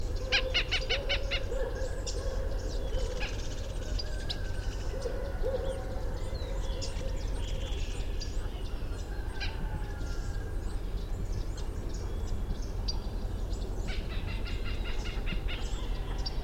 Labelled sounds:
Cooper's Hawk (Accipiter cooperii)
- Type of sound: call
- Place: Oaxaca, San Augustin Etla, terreno de Golf, Mexico
- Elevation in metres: 1700
- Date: 2016-10-30 06:30